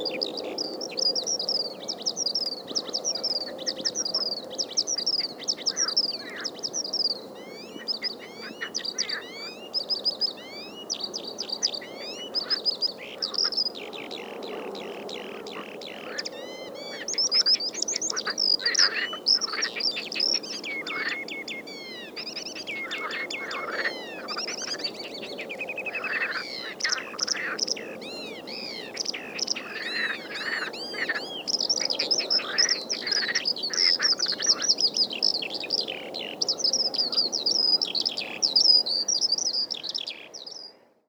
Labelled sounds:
Eurasian Skylark (Alauda arvensis)
- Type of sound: song